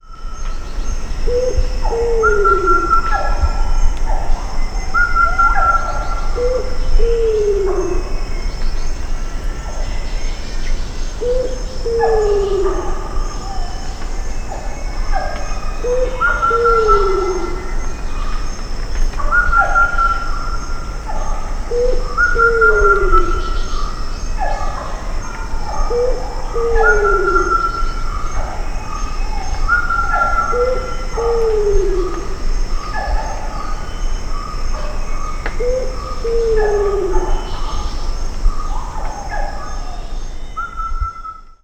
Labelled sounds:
Bornean Ground Cuckoo (Carpococcyx radiceus)
- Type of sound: song
- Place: Danum Valley, Sabah, Borneo, Malaysia
- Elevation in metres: 360
- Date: 2013-04-01 07:30